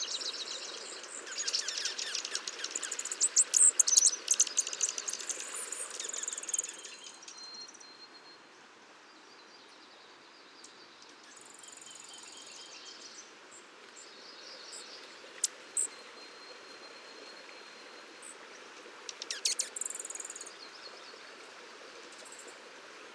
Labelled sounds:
Dark-eyed Junco (Junco hyemalis)
- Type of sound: call